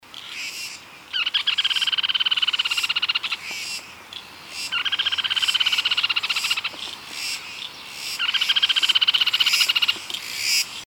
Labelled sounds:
Rusty-backed Antwren (Formicivora rufa)
- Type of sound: call
- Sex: male
- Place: Agua Fria Road, Chapada dos Guimaraes, MT, Brazil
- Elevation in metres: 300
- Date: 2000-08-30 09:38
- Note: cerrado - male on top of small tree